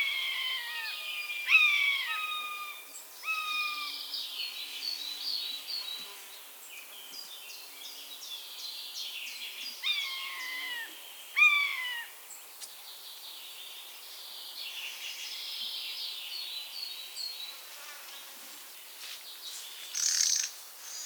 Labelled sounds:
Common Buzzard (Buteo buteo)